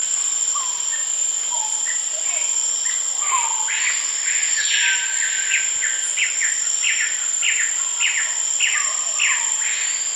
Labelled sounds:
Grey Antbird (Cercomacra cinerascens)
- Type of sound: call, song
- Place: 'piste Armontabo', piste de Saut Maripa, Saint-Georges, French Guiana
- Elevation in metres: 90
- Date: 2019-01-26 10:30